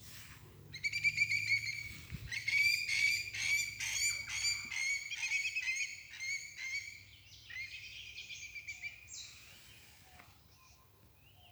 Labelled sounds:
Eurasian Whimbrel (Numenius phaeopus)
- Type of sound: alarm call, flight call
- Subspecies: variegatus
- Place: Lee Point, Darwin Municipality, Northern Territory, Australia
- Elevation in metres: 10
- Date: 2023-11-22 07:37